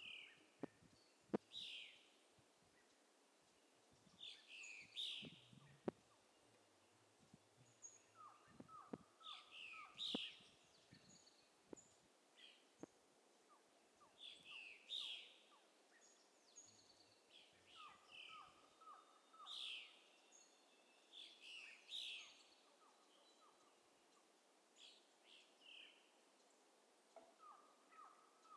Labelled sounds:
Hooded Grosbeak (Hesperiphona abeillei)